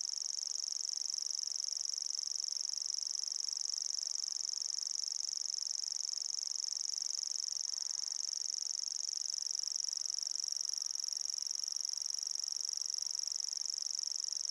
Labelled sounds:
Common Grasshopper Warbler (Locustella naevia)
- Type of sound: song